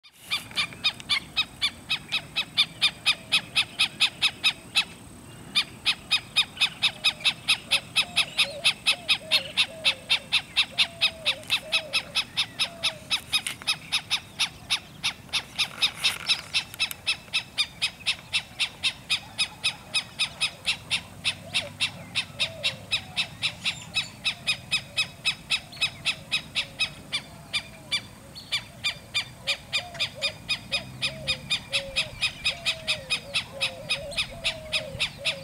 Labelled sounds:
Black-necked Stilt (Himantopus mexicanus)
- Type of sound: alarm call
- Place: Sitio Ramsar Río San Pedro-Meoqui, Meoqui Municipality, Chihuahua, Mexico
- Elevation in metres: 1100
- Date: 2016-04-17 09:00
- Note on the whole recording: The recording was in a breeding zone with birds always alert to intruders